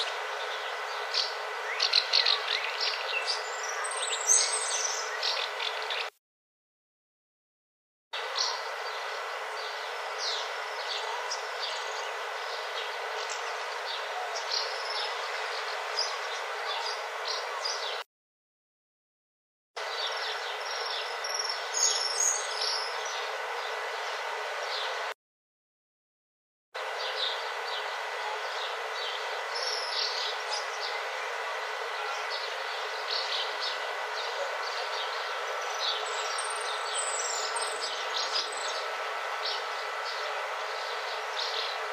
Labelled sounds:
Little Swift (Apus affinis)
- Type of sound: flight call